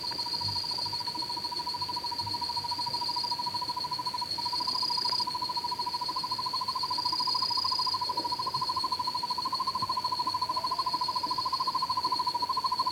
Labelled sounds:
Buff-fronted Owl (Aegolius harrisii)
- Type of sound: song